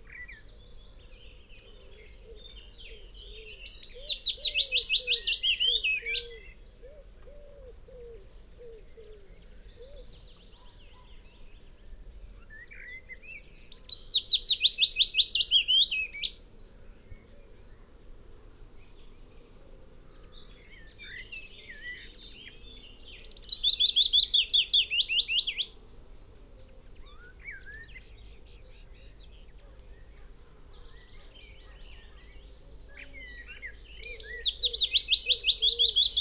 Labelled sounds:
Willow Warbler (Phylloscopus trochilus)
- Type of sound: song